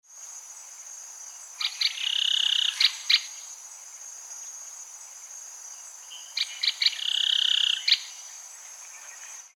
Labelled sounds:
Grauer's Swamp Warbler (Bradypterus graueri)
- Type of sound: song
- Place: Mubwindi trail, Ruhija, Bwindi Impenetrable Forest, Uganda
- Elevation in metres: 2200
- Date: 2015-02-27 11:17